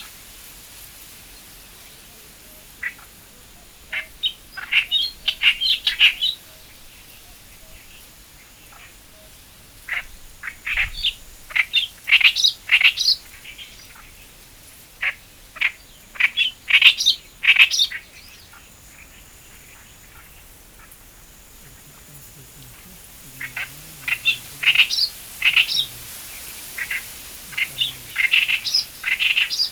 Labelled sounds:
Clamorous Reed Warbler (Acrocephalus stentoreus)
- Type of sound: song